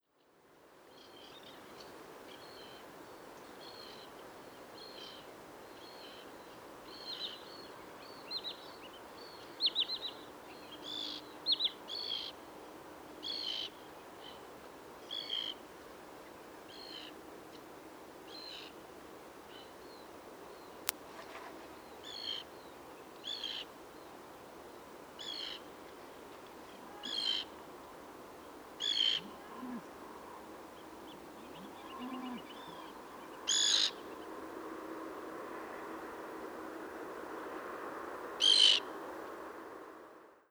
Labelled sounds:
Common Tern (Sterna hirundo)
- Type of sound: flight call
- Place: Aardlapalu, Kastre Rural Municipality, Tartu maakond, Estonia
- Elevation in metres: 30
- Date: 2022-08-08 07:00